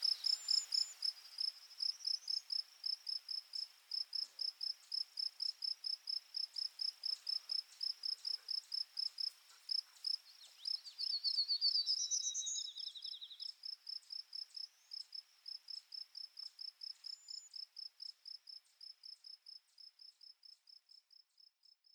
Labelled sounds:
Prairie Warbler (Setophaga discolor)
- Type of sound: song